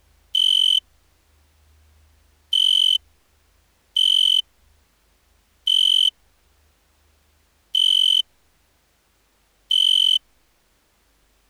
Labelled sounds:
Tree Cricket (Oecanthus pellucens)
- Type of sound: calling song